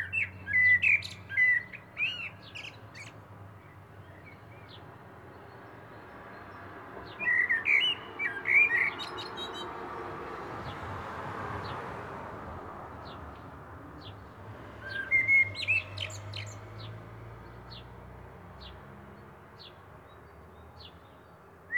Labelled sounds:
Common Blackbird (Turdus merula)
- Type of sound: song